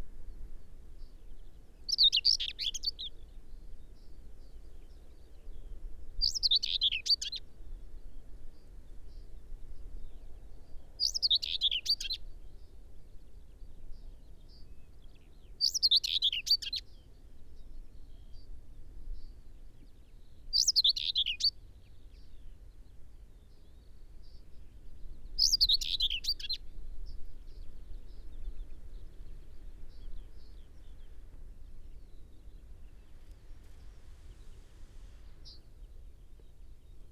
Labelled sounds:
Common Whitethroat (Curruca communis)
- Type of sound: song